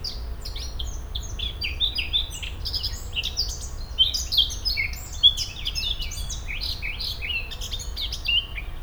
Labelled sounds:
Eurasian Blackcap (Sylvia atricapilla)
- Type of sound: song
- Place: Pergine Valsugana, Provincia di Trento, Trentino-Alto Adige, Italy
- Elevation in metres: 500
- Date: 2018-07-10 08:00